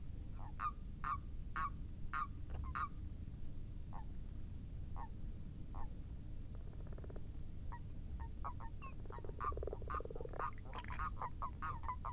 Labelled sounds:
Common Toad (Bufo bufo)
- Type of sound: advertisement call